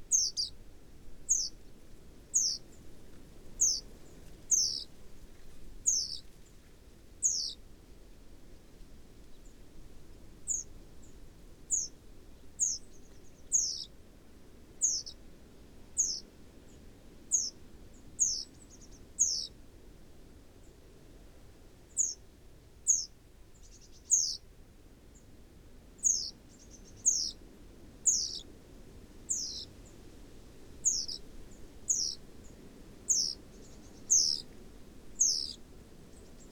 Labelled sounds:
Great Tit (Parus major)
- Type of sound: call